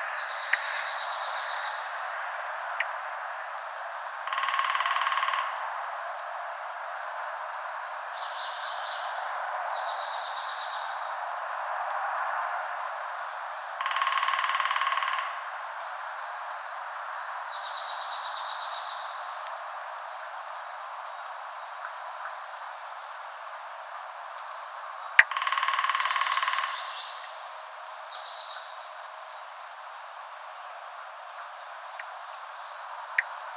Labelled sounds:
Lesser Spotted Woodpecker (Dryobates minor)
- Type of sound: drumming